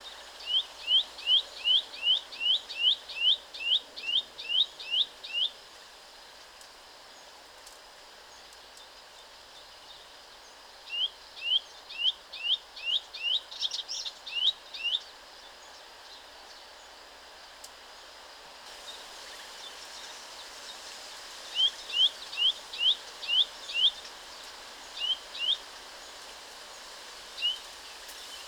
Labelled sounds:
Melodious Warbler (Hippolais polyglotta)
- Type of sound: song
- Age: adult
- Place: Vigneux-de-Bretagne, Loire-Atlantique, Pays de la Loire, France
- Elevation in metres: 80
- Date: 2017-06-05 15:42
- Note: Tascam DR05 - Wildtroncis parabole. Windy. Only the beginings of the song